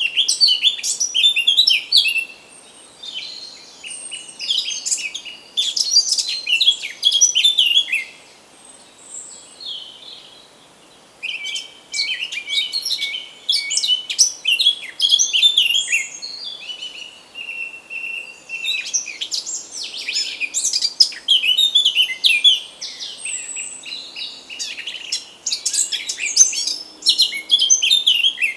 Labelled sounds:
Eurasian Blackcap (Sylvia atricapilla)
- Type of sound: song